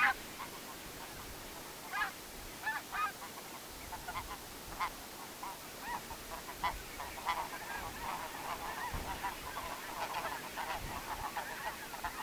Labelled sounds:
Snow Goose (Anser caerulescens)